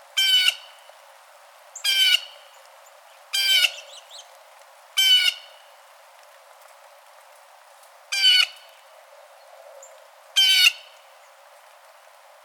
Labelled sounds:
Blue Jay (Cyanocitta cristata)
- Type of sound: call